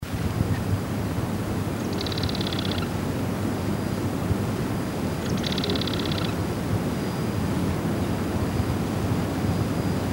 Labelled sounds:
Greyish Miner (Geositta maritima)
- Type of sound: call, song
- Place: Arequipa: km 10 from Panamerian highway on Chuquibamba road, Peru
- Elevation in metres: 1000
- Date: 1987-05-09
- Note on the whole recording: song by one bird on the ground and in flight and calls in flight of two others, one apparently its mate. Tape ref. 5B 55-59, -65